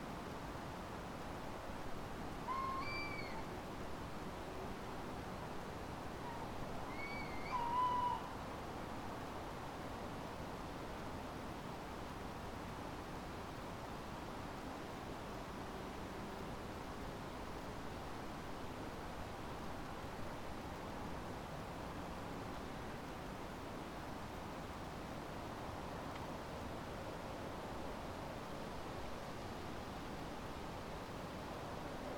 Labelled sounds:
Tawny Owl (Strix aluco)
- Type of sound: song
- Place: Great Britain (near London), Greater London, England, United Kingdom
- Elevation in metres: 70
- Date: 2021-06-01 02:30